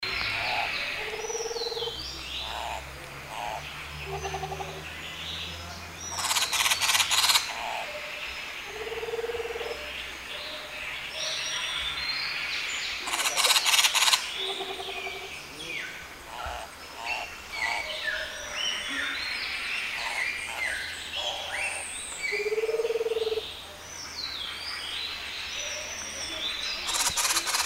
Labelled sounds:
Madagascar Hoopoe (Upupa marginata)
- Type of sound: call, song
- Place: Ankarafantsika National Park, Mahajanga Province, Madagascar
- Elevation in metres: 110
- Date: 2013-12-03 10:00
- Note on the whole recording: A male, presumably, calling to his reflection in a window at the main reception area of the park. I followed after he got tired of this and got a shot of the bird